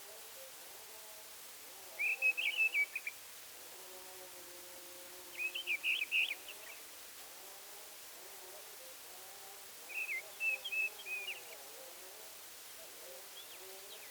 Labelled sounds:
Mistle Thrush (Turdus viscivorus)